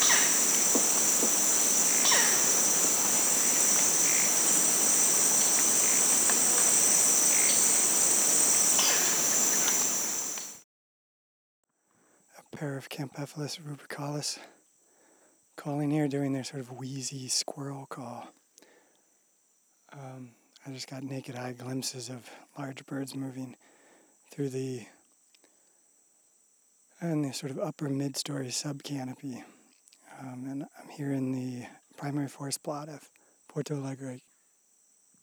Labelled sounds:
Red-necked Woodpecker (Campephilus rubricollis)
- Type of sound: call